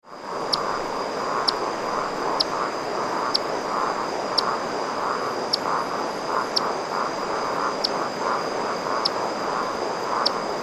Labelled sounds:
Ladder-tailed Nightjar (Hydropsalis climacocerca)
- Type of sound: song?
- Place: Papaïchton, Abattis Kottica, French Guiana
- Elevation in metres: 50
- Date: 2011-09-14